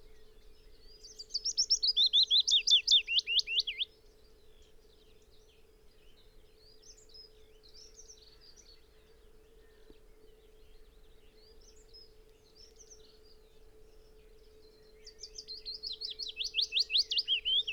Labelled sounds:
Willow Warbler (Phylloscopus trochilus)
- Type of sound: song